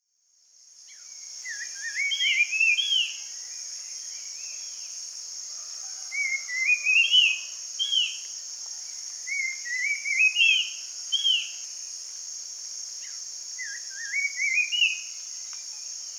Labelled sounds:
Sulawesi Babbler (Pellorneum celebense)
- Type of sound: call, song
- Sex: female, male
- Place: La Bundo village, Kabupaten Buton, Sulawesi Tenggara, Indonesia
- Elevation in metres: 20
- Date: 2018-06-21 00:00
- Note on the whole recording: Male-female duet. Recorded just outside village during during Operation Wallacea expedition